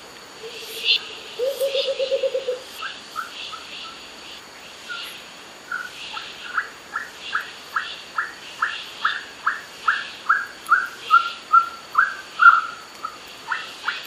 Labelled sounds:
Ferruginous Pygmy Owl (Glaucidium brasilianum)
- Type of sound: call, song
- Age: adult
- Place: Taquaral de Goiás, Taquaral de Goiás, Goiás, Brazil
- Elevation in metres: 750
- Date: 2022-04-14 6:08